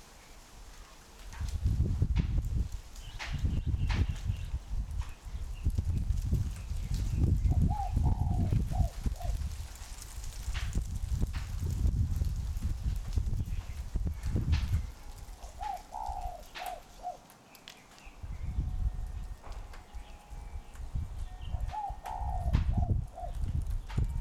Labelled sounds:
Spotted Dove (Spilopelia chinensis)
- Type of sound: song